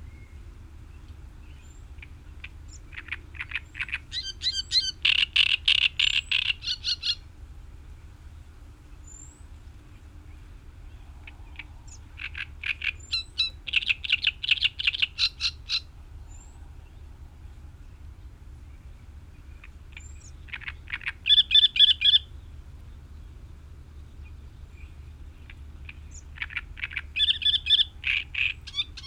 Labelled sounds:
Great Reed Warbler (Acrocephalus arundinaceus)
- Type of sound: song